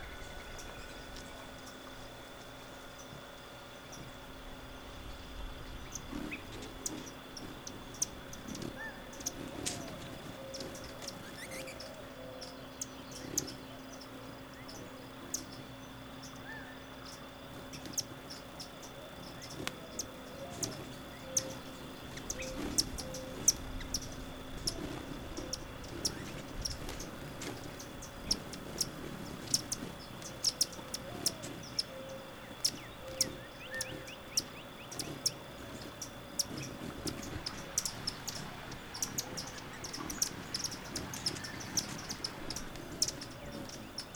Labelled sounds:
Rivoli's Hummingbird (Eugenes fulgens)
- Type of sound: call